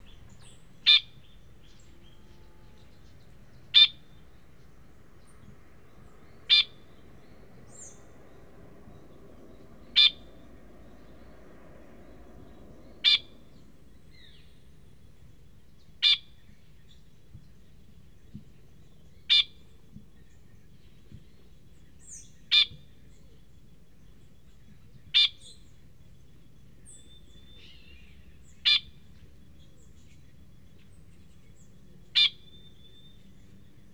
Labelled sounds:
Golden-rumped Euphonia (Chlorophonia cyanocephala)
- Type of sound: call
- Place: La Caldera Department, Salta, Argentina
- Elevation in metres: 1400
- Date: 2023-07-09 08:30